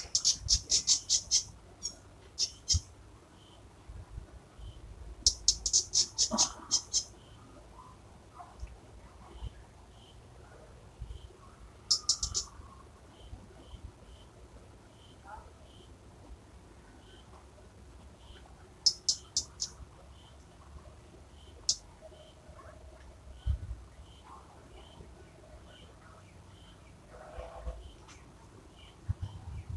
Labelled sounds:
Tickell's Blue Flycatcher (Cyornis tickelliae)
- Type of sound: call